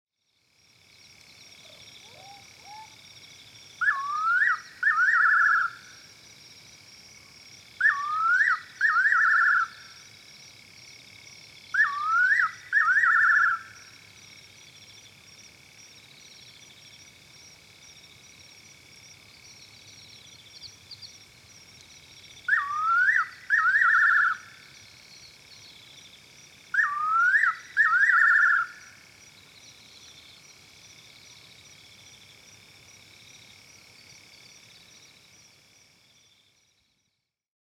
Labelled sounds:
Fiery-necked Nightjar (Caprimulgus pectoralis)
- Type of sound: song
- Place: Manyeleti Game Reserve, South Africa
- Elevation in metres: 360
- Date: 2023-08-30 01:30